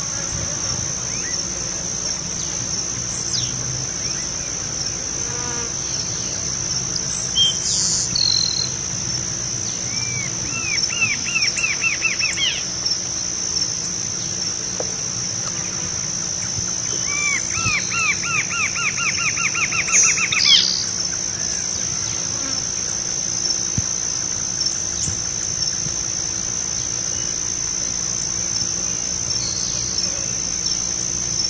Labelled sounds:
Rufous-winged Antshrike (Thamnophilus torquatus)
- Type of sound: song